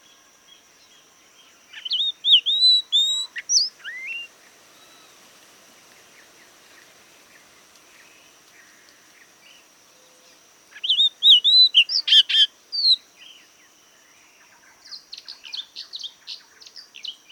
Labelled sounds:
Variable Oriole (Icterus pyrrhopterus)
- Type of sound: song